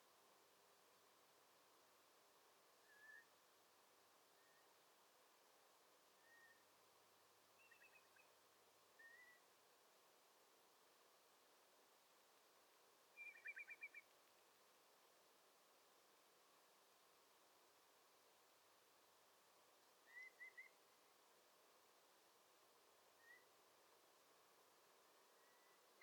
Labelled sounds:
Eurasian Whimbrel (Numenius phaeopus)
- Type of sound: nocturnal flight call
- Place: Arrondissement de Caen (near Feuguerolles-Bully), Calvados, Normandie, France
- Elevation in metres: 60
- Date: 2022-05-02 00:25